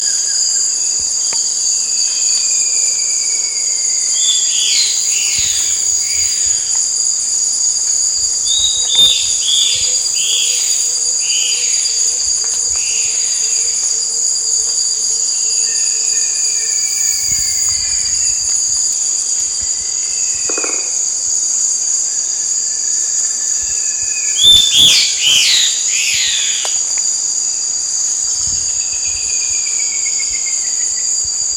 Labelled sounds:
Black-spotted Bare-eye (Phlegopsis nigromaculata)
- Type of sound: song
- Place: La Selva lodge, Napo, Ecuador
- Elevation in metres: 200
- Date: 1992-12-23 07:15
- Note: ID certainty 100%. (Archiv. tape 22 side B track 32 seq. A)